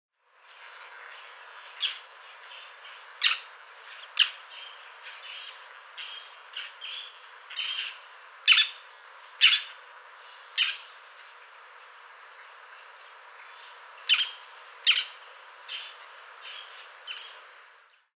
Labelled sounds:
Roseate Tern (Sterna dougallii)
- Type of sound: flight call
- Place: Marathon, Monroe, Florida, United States
- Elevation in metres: 0
- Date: 2013-06-13 11:47
- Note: several birds flying around building